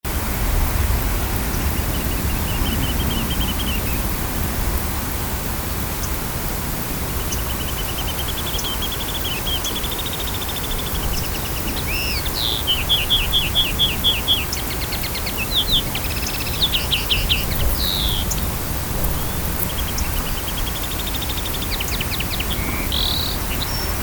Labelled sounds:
Common Linnet (Linaria cannabina)
- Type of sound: call, imitation, song
- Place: Rubha Thairbeirt, Ros an Ear, Na Gaidhealtachd, Scotland, United Kingdom
- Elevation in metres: 10
- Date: 2021-04-11 05:56
- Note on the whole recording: Mimicry of Oystercatcher at the start of a song in singing bird in gorse at a coastal location